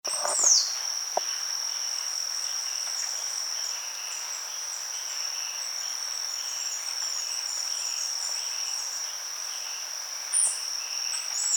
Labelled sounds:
Yellow-throated Tanager (Iridosornis analis)
- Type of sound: song
- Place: Reserva Forestal El Zarza, Provincia de Zamora Chinchipe, Ecuador
- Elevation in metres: 1600
- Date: 2022-02-21 07:30